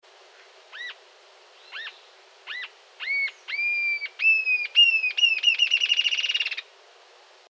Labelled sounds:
Rufous-tailed Jacamar (Galbula ruficauda)
- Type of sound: song
- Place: Reserva Ecológica dos Petroleiros, Tinguá, Nova Iguaçu, RJ, Brazil
- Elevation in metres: 100
- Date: 2016-05-31 15:00